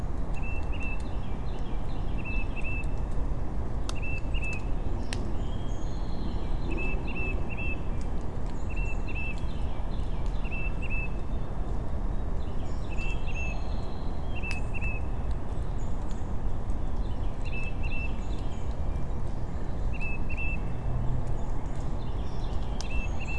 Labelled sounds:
Tufted Titmouse (Baeolophus bicolor)
- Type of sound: song
- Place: Asheville, Buncombe County, North Carolina, United States
- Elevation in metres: 750
- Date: 2021-02-15 08:00
- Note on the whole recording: This audio was recorded with an Automatic Recorder Wildlife Acoustics SM4